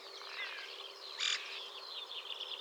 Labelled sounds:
Ring Ouzel (Turdus torquatus)
- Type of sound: flight call, rolled call
- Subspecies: torquatus
- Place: Davron, Yvelines, Île-de-France, France
- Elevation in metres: 110
- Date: 2020-04-11 07:00